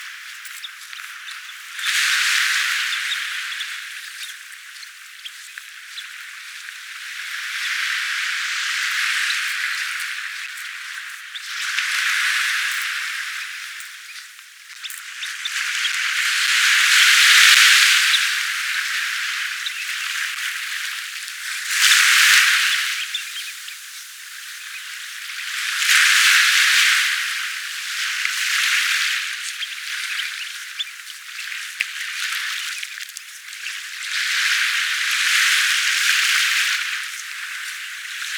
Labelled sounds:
Sanderling (Calidris alba)
- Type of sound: call
- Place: South Amboy, Middlesex County, New Jersey, United States
- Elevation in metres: 0
- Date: 2023-01-06 09:30